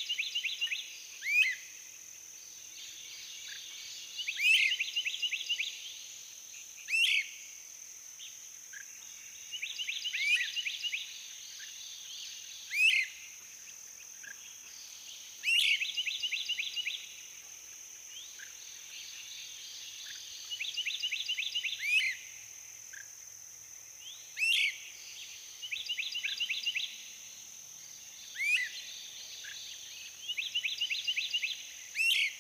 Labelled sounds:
Great Crested Flycatcher (Myiarchus crinitus)
- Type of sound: dawn song